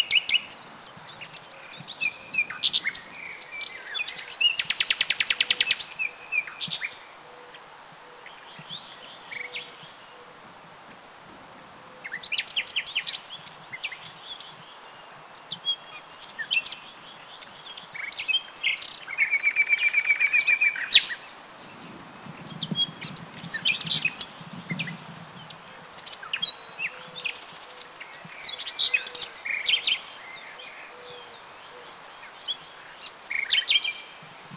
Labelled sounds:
Common Nightingale (Luscinia megarhynchos)
- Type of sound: song